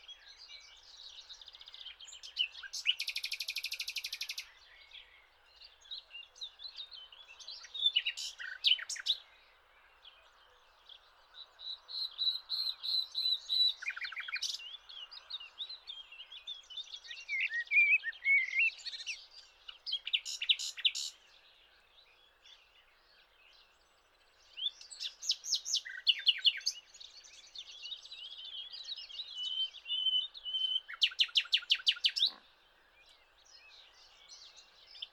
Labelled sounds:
Common Nightingale (Luscinia megarhynchos)